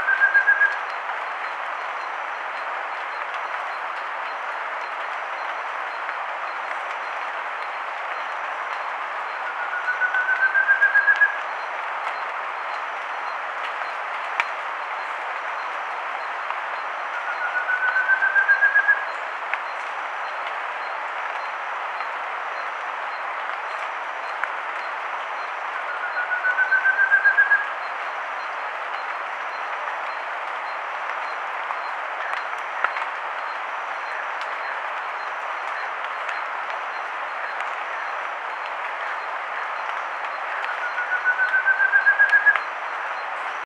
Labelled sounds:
Thicket Antpitta (Hylopezus dives)
- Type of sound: song